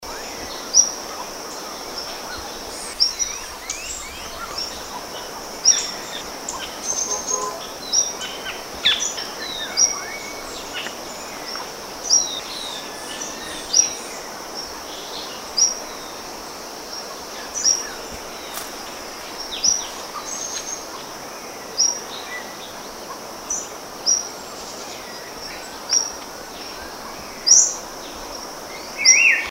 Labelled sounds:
Rufous-gorgeted Flycatcher (Ficedula strophiata)
- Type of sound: song
- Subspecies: strophiata
- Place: Narphung, Trashigang, Bhutan
- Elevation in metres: 2100
- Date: 2012-11-21 09:00
- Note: Bird singing in secondary forest next to a jeep track